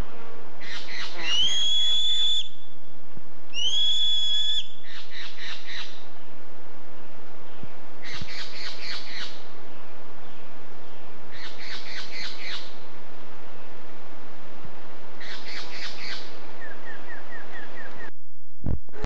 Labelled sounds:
Mantled Hawk (Pseudastur polionotus)
- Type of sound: call